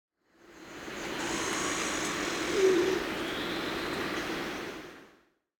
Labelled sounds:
Papuan Eagle (Harpyopsis novaeguineae)
- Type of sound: call
- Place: near Kumul Lodge, Enga province, Papua New Guinea
- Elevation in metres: 2400
- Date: 2012-07-24 08:00